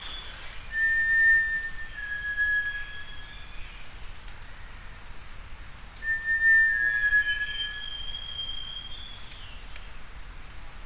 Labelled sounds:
Cinereous Tinamou (Crypturellus cinereus)
- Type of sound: song
- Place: Carajás, Salobo area, Pará, Brazil
- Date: 2005-01-19 10:00
- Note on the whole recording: ID certainty 100%. (Archiv. tape 356 side A track 11 seq. A)